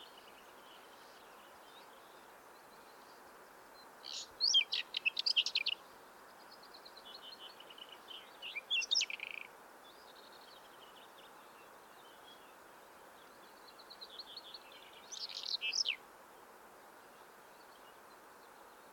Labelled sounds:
Whinchat (Saxicola rubetra)
- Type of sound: song